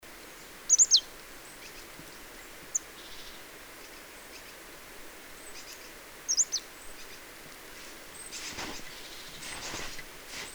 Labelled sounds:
Marsh Tit (Poecile palustris)
- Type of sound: call
- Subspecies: palustris
- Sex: male
- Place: Kruklanki (near Sołtmany), Gołdap County, Warminsko-Mazurskie, Poland
- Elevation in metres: 170
- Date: 2013-03-01 11:50
- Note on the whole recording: still in winter flock with other species